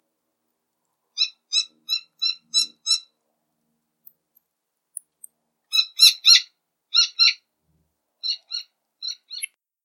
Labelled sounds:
Gila Woodpecker (Melanerpes uropygialis)
- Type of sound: call
- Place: Sierra Vista, Cochise County, Arizona, United States
- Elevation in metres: 1200
- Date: 2019-04-08 14:00